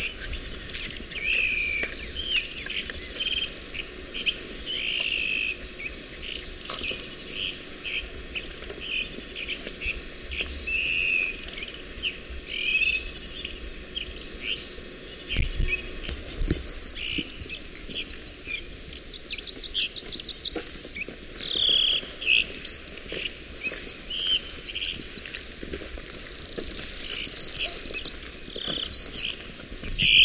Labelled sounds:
Long-tailed Thrush (Zoothera dixoni)
- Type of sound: song
- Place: Mengbi Shan, Maerkang-Balangshan highway, Sichuan, China
- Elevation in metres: 4100
- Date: 2015-06-03 11:00